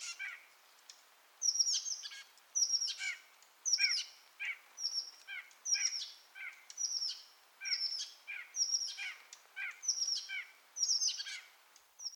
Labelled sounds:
White-breasted Nuthatch (Sitta carolinensis)
- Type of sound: call